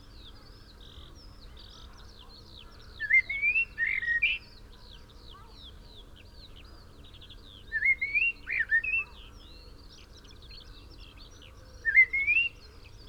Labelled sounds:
Common Blackbird (Turdus merula)
- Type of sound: song